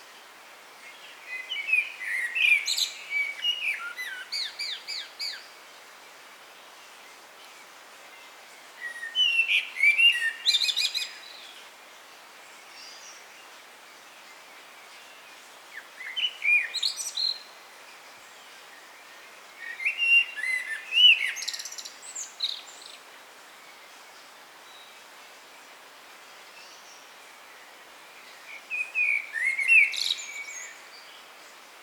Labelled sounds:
Common Blackbird (Turdus merula)
- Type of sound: song